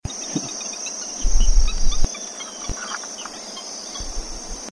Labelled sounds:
Purple Gallinule (Porphyrio martinica)
- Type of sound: call
- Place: Pq. Ecologico do Guarapiranga, São Paulo, SP, Brazil
- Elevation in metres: 750
- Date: 2011-01-31 11:00